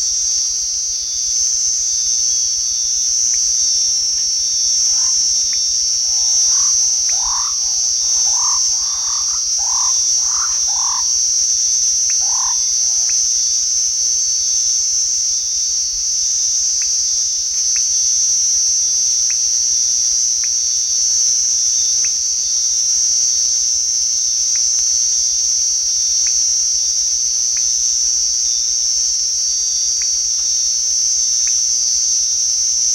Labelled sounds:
Blackish Nightjar (Nyctipolus nigrescens)